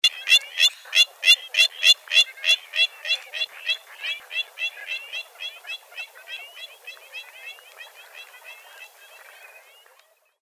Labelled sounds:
Andean Avocet (Recurvirostra andina)
- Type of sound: song
- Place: PN Los pozuelos, Jujuy, Argentina
- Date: 2005-06-13